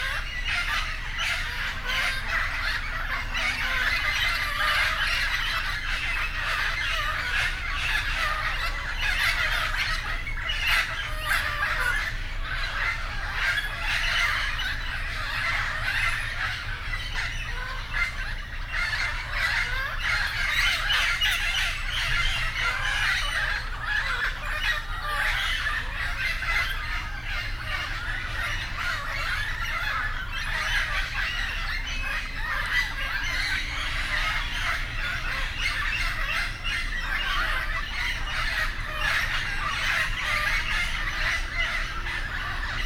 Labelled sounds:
Red-lored Amazon (Amazona autumnalis)